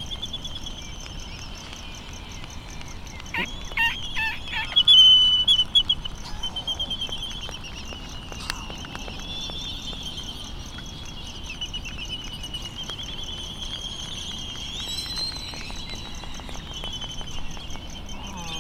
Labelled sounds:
Laysan Albatross (Phoebastria immutabilis)